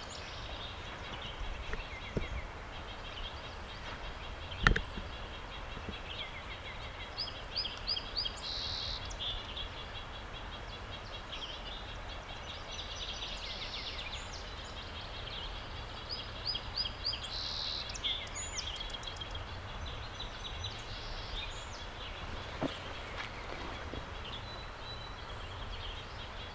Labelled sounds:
Red-breasted Nuthatch (Sitta canadensis)
- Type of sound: call